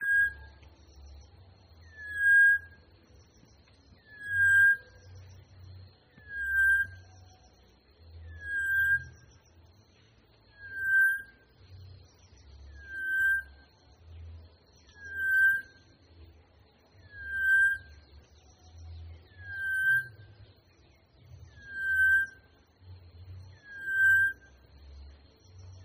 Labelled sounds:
Tropical Boubou (Laniarius major)
- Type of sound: song
- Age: adult
- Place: Nyerere Np, Rufiji, Pwani Region, Tanzania
- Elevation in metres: 60
- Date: 2024-04-14 06:54